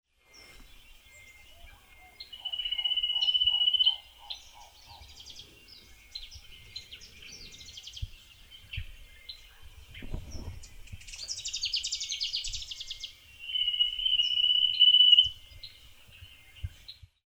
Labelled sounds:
Trilling Cisticola (Cisticola woosnami)
- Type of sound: song
- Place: Udekwa ranger station, Iringa, Tanzania
- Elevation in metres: 1200
- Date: 2011-10-28 06:17